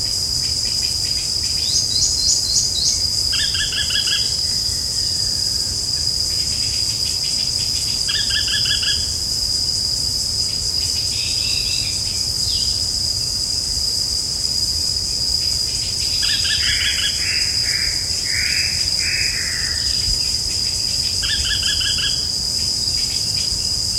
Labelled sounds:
White-eyed Foliage-gleaner (Automolus leucophthalmus)
- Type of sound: song